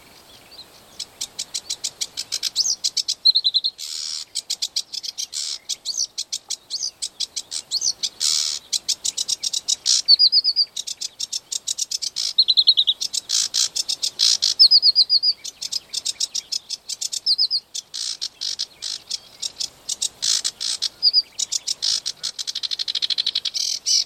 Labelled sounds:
Sedge Warbler (Acrocephalus schoenobaenus)
- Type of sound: song